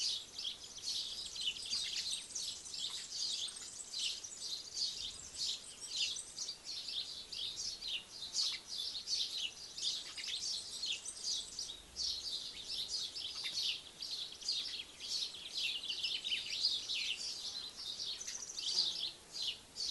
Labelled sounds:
House Sparrow (Passer domesticus)